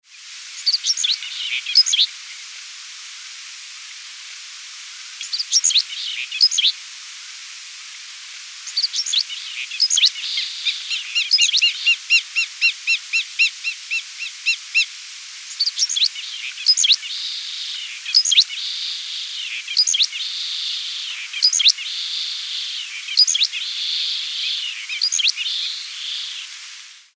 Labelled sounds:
Correndera Pipit (Anthus correndera)
- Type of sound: song
- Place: General Lavalle, Buenos Aires, Argentina
- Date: 2002-12-23